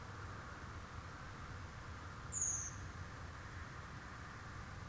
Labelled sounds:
Redwing (Turdus iliacus)
- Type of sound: call, flight call, nocturnal flight call
- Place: Arrondissement de la Rochelle (near Saint-Xandre), Charente-Maritime, Nouvelle-Aquitaine, France
- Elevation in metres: 20
- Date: 2023-10-23 02:03